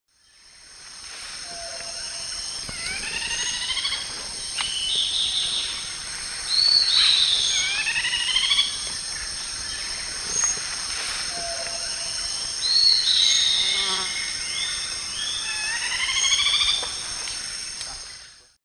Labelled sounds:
Little Cuckoo (Coccycua minuta)
- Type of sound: call
- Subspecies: minuta
- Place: Sucumbíos: Cuyabeno Faunistic Reserve, Ecuador
- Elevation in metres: 210